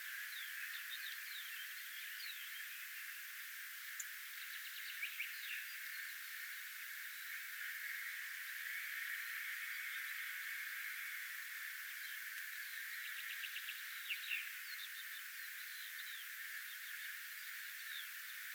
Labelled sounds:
Eurasian Skylark (Alauda arvensis)
- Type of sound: flight call